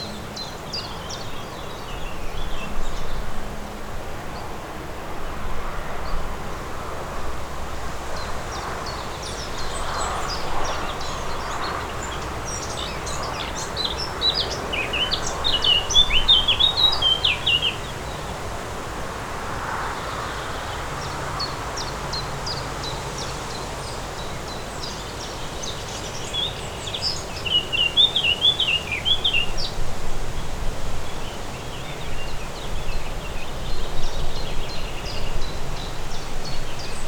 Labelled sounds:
Eurasian Blackcap (Sylvia atricapilla)
- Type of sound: song